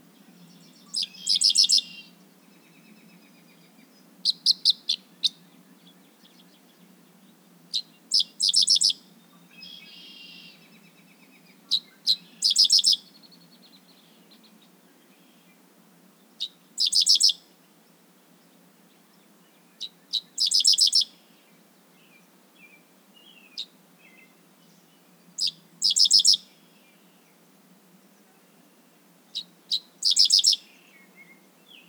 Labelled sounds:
Dickcissel (Spiza americana)
- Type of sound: song